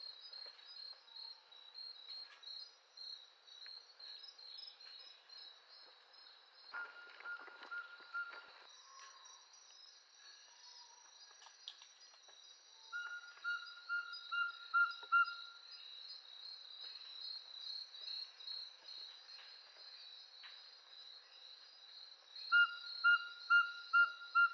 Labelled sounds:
Colima Pygmy Owl (Glaucidium palmarum)
- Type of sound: song
- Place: Tecuitata (pueblo), Nayarit, Mexico
- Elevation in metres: 400
- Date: 2019-04-27 06:05
- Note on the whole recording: some ugly parts, incl mic handling problems; several intervals shortened